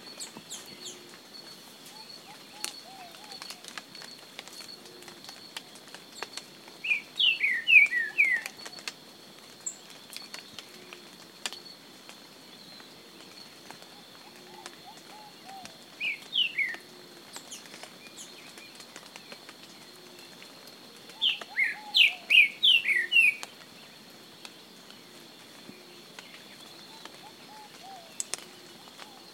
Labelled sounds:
Streaked Saltator (Saltator striatipectus)
- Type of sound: song